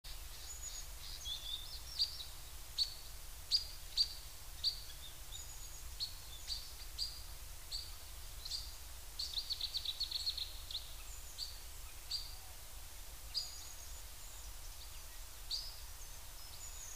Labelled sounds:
European Pied Flycatcher (Ficedula hypoleuca)
- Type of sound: call
- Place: arroyo algarbe, hinojos, huelva, andalucía, Spain
- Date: 2016-09-20